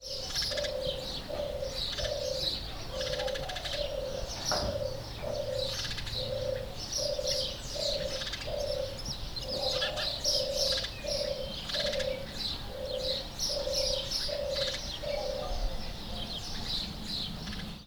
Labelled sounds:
European Turtle Dove (Streptopelia turtur)
- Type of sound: song
- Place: Monfragüe (near Torrejón el Rubio), Cáceres, Extremadura, Spain
- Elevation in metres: 300
- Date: 2016-05-16 06:00